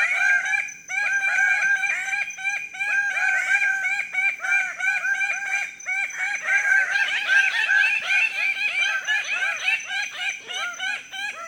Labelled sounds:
Red Bird-of-paradise (Paradisaea rubra)
- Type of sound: song